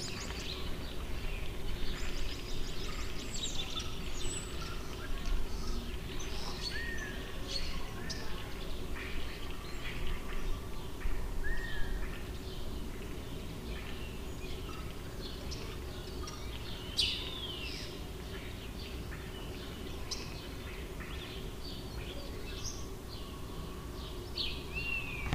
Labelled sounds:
Spotless Starling (Sturnus unicolor)
- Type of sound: song